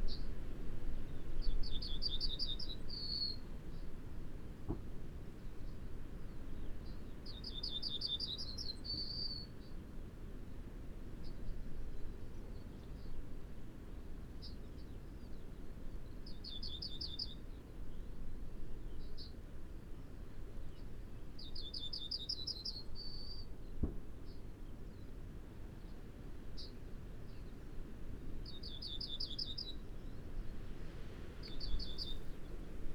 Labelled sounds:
Yellowhammer (Emberiza citrinella)